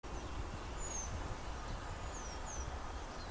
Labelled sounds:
Eurasian Penduline Tit (Remiz pendulinus)
- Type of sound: call
- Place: Plaiaundi, Irun, Gipuzkoa, Euskadi, Spain
- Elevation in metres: 0
- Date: 2021-03-04 17:15